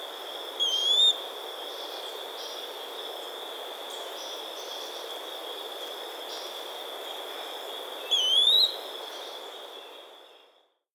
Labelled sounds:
Eastern Wood Pewee (Contopus virens)
- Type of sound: call
- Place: Santuario de Flora y Fauna Otún-Quimbaya, Pereira, Risaralda, Colombia
- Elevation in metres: 1700
- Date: 2018-11-14 13:00